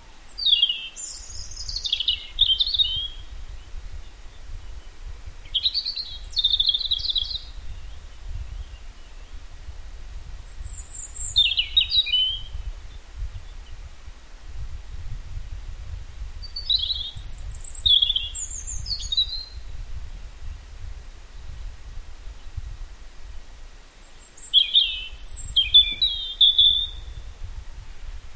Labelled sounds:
European Robin (Erithacus rubecula)
- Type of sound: Song